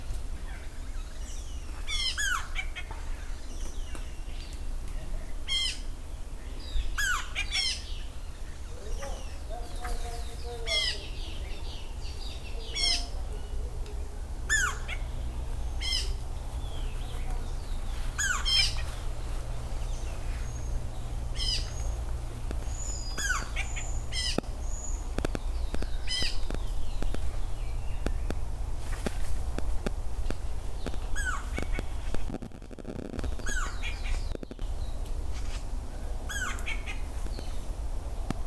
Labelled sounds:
Chestnut-colored Woodpecker (Celeus castaneus)
- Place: Tropical Education Center & Belize Zoo Jungle Lodge, Belize
- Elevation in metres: 30
- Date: 2022-04-10 08:00
- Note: The staff of the Tropical Education Center said it was the first time that he had seen Chestnut-colored Woodpecker in their center. He was a little confused about the sound when birdwatching with other people, and at the same time I took pictures and recorded this woodpecker